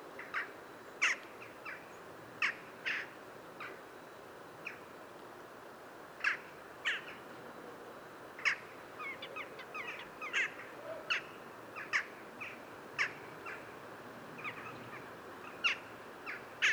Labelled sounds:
Western Jackdaw (Coloeus monedula)